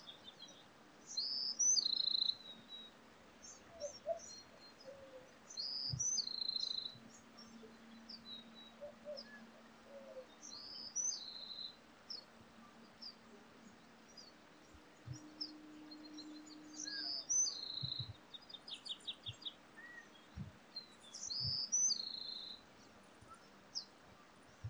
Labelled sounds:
Bewick's Wren (Thryomanes bewickii)
- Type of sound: song
- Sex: male
- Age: adult
- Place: Sabino Canyon, United States
- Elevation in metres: 850
- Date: 1994-05-02 08:30
- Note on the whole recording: 2 Sennheiser directional mics & base roll-off